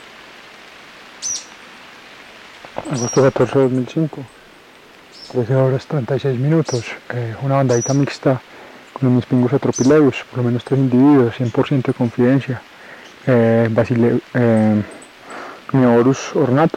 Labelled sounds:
Rufous-breasted Flycatcher (Leptopogon rufipectus)
- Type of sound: call